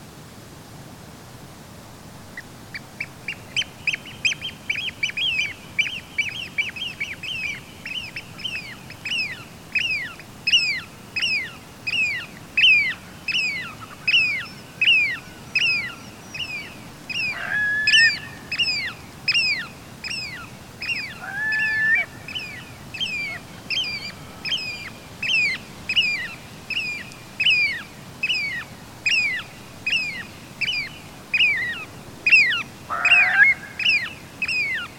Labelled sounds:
Eurasian Oystercatcher (Haematopus ostralegus)
- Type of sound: call
- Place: Ireland (near Ballyvoge), Cork, County Cork, Ireland
- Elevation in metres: 50
- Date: 2021-07-29 03:00